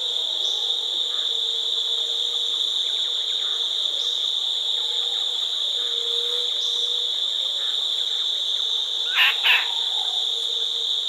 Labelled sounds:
Sulphur-bellied Tyrant-Manakin (Neopelma sulphureiventer)
- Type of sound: song